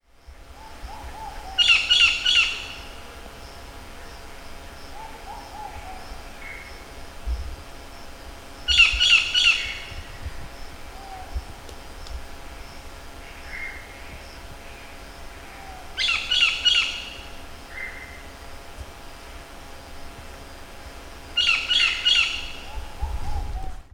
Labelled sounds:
Dusky Parrot (Pionus fuscus)
- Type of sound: call
- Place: Reserva Biologica do Gurupi, Brazil
- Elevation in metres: 190
- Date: 2017-12-09 06:00